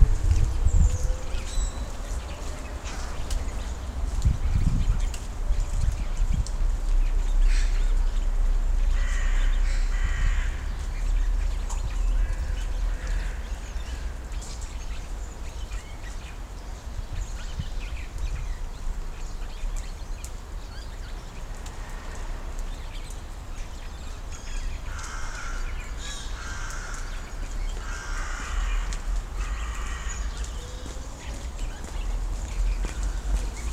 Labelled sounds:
Fieldfare (Turdus pilaris)
- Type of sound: subsong
- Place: Warszawa, Warszawa, Mazowieckie, Poland
- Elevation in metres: 110
- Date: 2023-01-20 09:43